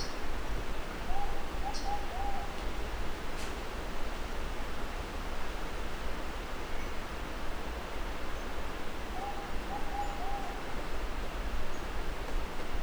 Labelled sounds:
Short-billed Pigeon (Patagioenas nigrirostris)
- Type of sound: song
- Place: Chan Chich lodge, Belize
- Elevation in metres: 140
- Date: 2019-03-03 15:36